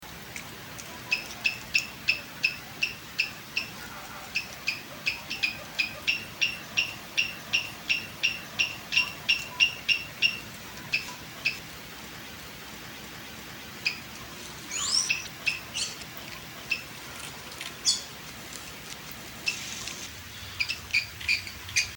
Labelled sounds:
Eared Pygmy Tyrant (Myiornis auricularis)
- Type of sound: call
- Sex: female, male
- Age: adult
- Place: Parque Estadual do Grajaú, Rio de Janeiro, RJ, Brazil
- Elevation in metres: 110
- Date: 2021-07-24 10:20